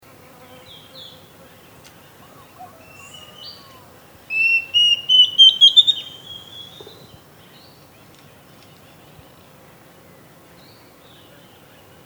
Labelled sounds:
Northern Chestnut-tailed Antbird (Sciaphylax castanea)
- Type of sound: song
- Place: Quebrada Mishquiyacu, Moyobamba, San Martin, Peru
- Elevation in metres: 1100
- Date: 2013-07-10 10:30